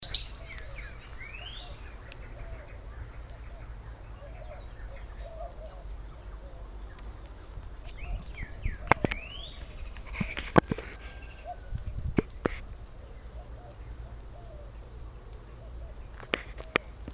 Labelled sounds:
Cinnamon-bellied Saltator (Saltator grandis)
- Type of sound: song
- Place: Laguna Villa Royal, Caserío La Paz, Honduras
- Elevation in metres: 1000
- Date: 2015-12-17 08:00